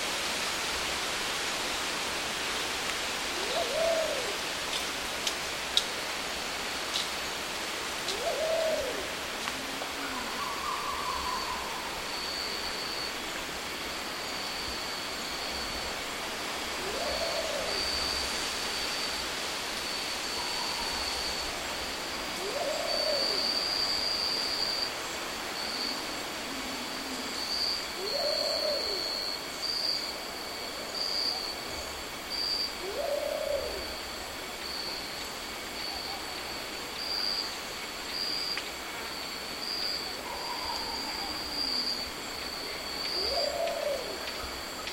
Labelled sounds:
Green Imperial Pigeon (Ducula aenea)
- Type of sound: song